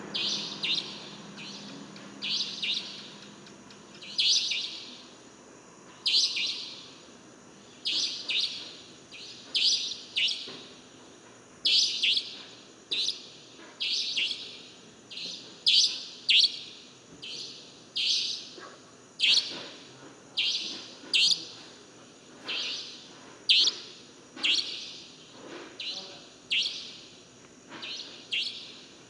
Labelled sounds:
Savanna Nightjar (Caprimulgus affinis)
- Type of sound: song
- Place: Jiji Township, Taiwan
- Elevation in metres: 240
- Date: 2020-05-20 20:30